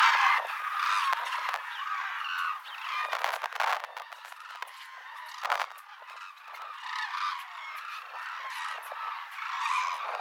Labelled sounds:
Hooded Crane (Grus monacha)
- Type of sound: flight call
- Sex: female, male
- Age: adult
- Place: Izumi, Kagoshima, Japan
- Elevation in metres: 0
- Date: 2024-02-07 07:00
- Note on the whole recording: Natural vocalizations from a flock of several hundred individuals flying overhead, en route to landing on nearby flooded rice paddies